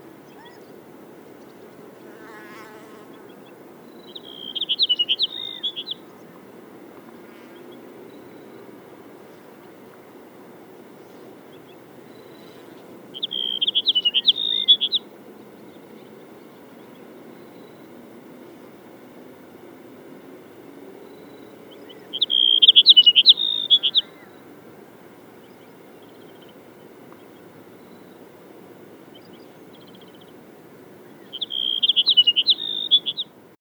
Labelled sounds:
Sagebrush Sparrow (Artemisiospiza nevadensis)
- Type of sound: song